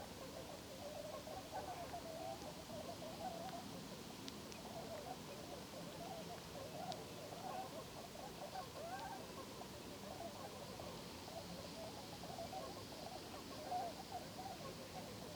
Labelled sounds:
Tundra Swan (Cygnus columbianus)
- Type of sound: song